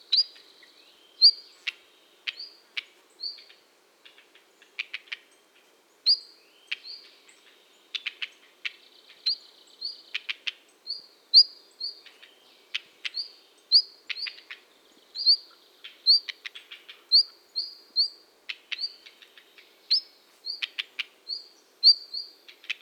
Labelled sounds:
Red-flanked Bluetail (Tarsiger cyanurus)
- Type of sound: call
- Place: Road to Teplie Ozera, Irkutsk Oblast, Russian Federation
- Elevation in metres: 480
- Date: 2019-06-21 05:00